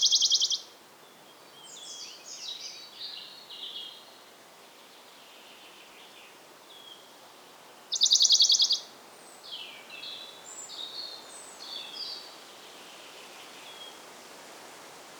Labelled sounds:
Western Bonelli's Warbler (Phylloscopus bonelli)
- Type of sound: song